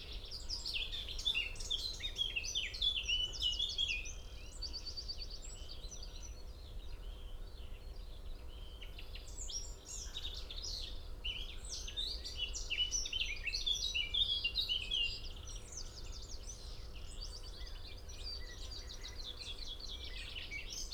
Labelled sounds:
Eurasian Blackcap (Sylvia atricapilla)
- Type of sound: song